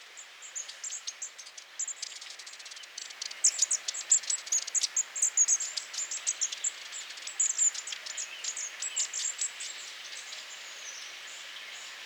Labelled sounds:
Long-tailed Tit (Aegithalos caudatus)
- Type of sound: interaction calls
- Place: Chassey, Côte-d'Or, Bourgogne-Franche-Comté, France
- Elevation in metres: 320
- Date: 2023-03-03 10:00
- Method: in the hand